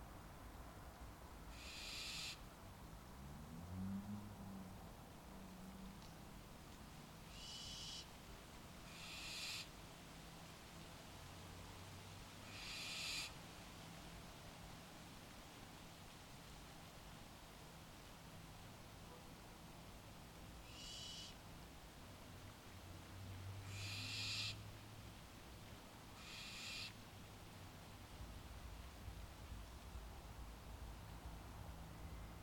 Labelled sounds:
Western Barn Owl (Tyto alba)